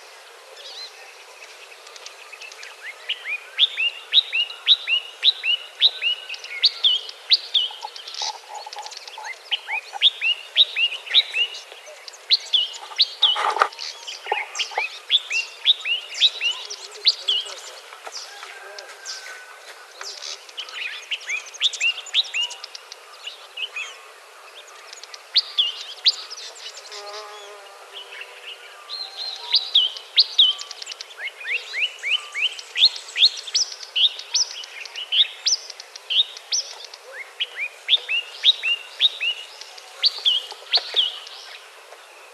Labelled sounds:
Red-faced Cisticola (Cisticola erythrops)
- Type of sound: song